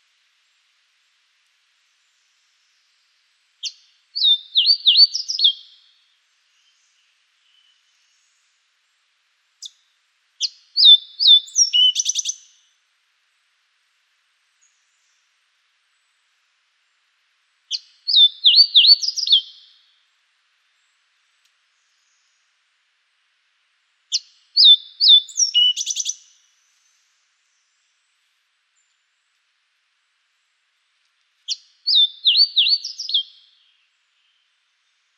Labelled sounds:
Sooty Fox Sparrow (Passerella unalaschcensis)